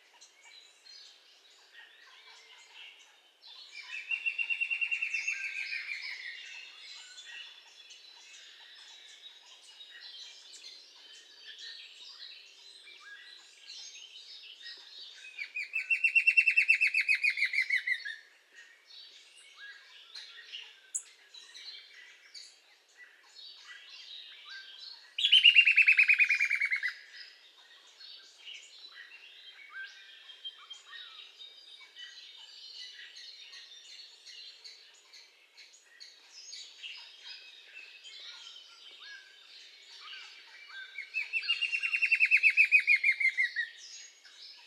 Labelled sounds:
Pale-billed Woodpecker (Campephilus guatemalensis)
- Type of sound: call